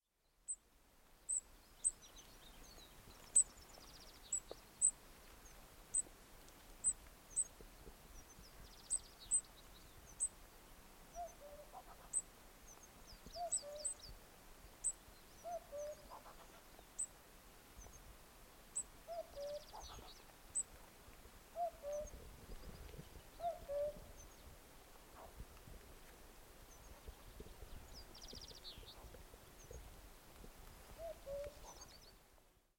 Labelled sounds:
Black-throated Accentor (Prunella atrogularis)
- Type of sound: call
- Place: Almaty, Karasay District, Almaty Province, Kazakhstan
- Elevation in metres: 2800
- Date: 2017-06-25 12:00
- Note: Begging or contact calls (from juveniles?) from several birds not seen in dense juniper scrub. Adult seen carrying food in immediate vicinity. Also Common Cuckoo